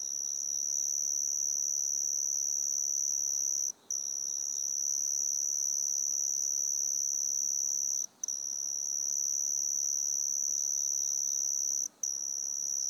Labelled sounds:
Polionemobius taprobanense
- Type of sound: calling song